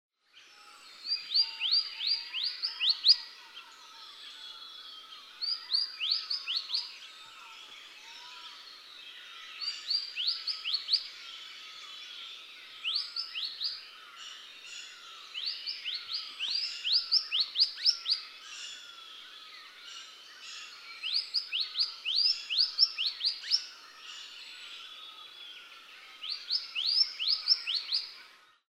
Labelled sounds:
Scarlet Minivet (Pericrocotus speciosus)
- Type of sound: song
- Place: Sattal, Nainital, Uttarakhand, India
- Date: 2019-04-15 06:30